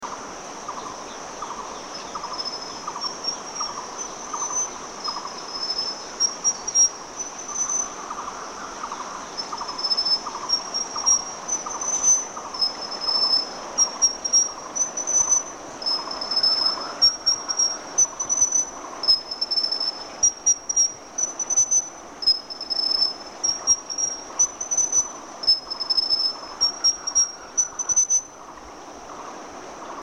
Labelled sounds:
Spotted Elachura (Elachura formosa)
- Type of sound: song
- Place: Namdapha National Park, Changlang District, Arunachal Pradesh, India
- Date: 1998-01-02
- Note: bird singing from forest floor